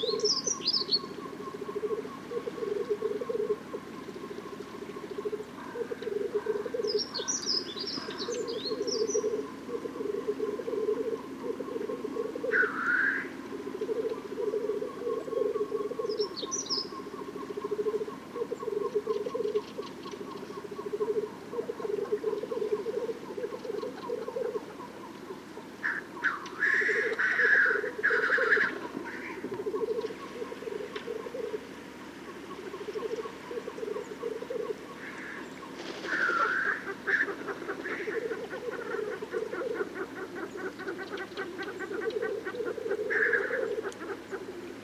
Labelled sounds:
Black Grouse (Lyrurus tetrix)